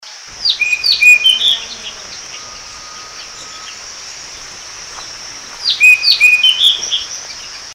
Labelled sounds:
Lesser Racket-tailed Drongo (Dicrurus remifer)
- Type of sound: song
- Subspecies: tectirostris
- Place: Narphung, Trashigang, Bhutan
- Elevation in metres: 2100
- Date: 2012-11-21 08:30